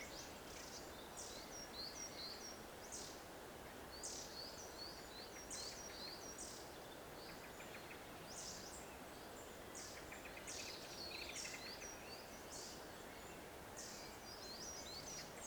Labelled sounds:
Long-tailed Tit (Aegithalos caudatus)
- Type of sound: call